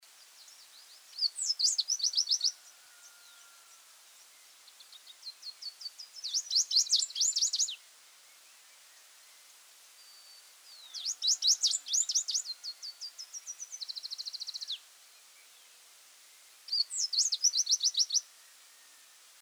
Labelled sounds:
Yellow-headed Brushfinch (Atlapetes flaviceps)
- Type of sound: song
- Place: Finca Yerbabuenal (sobre Toche), canon del rio Toche, Tolima, Colombia
- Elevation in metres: 2400
- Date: 1998-06-24 06:09
- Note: Cut 1 of 3 from one recording